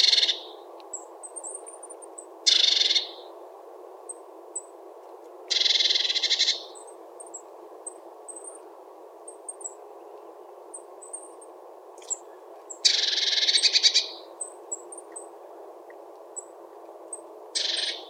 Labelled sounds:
Eurasian Blue Tit (Cyanistes caeruleus)
- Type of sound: alarm call